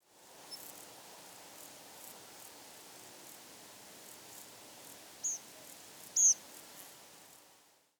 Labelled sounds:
Tree Pipit (Anthus trivialis)
- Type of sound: flight call
- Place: Cordes-sur-Ciel, Tarn, Occitanie, France
- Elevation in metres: 280
- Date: 2021-09-12 10:25